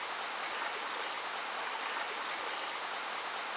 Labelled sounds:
Slaty-backed Forktail (Enicurus schistaceus)
- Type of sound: call
- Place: Phường 5 (near Thành phố Đà Lạt), Thành phố Đà Lạt, Lâm Đồng, Vietnam
- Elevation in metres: 1300
- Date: 2018-03-27 10:00